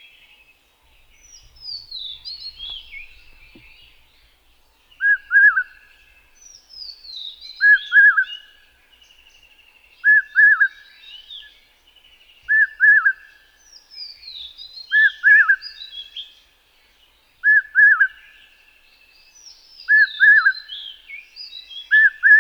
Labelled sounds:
Large Hawk-Cuckoo (Hierococcyx sparverioides)
- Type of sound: song